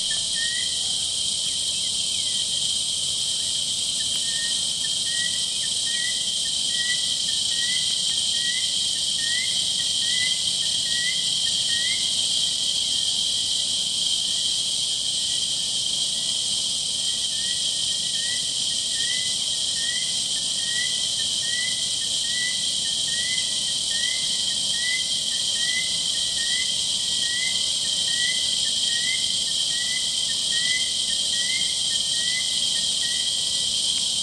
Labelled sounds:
Helmeted Guineafowl (Numida meleagris)
- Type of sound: song
- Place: Hwange, Matabeleland North, Zimbabwe
- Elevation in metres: 950
- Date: 2014-11-17 06:00